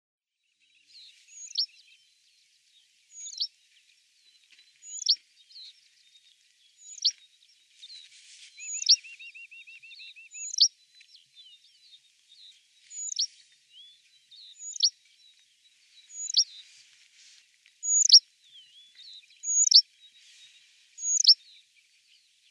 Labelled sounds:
Yellow-breasted Pipit (Anthus chloris)
- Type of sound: display flight
- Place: Wakkerstroom area, Kwazulu-Natal, South Africa
- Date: 2014-11-06 06:00